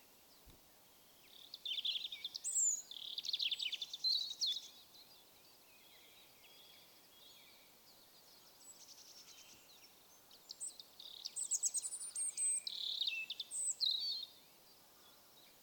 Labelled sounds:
European Robin (Erithacus rubecula)
- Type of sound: song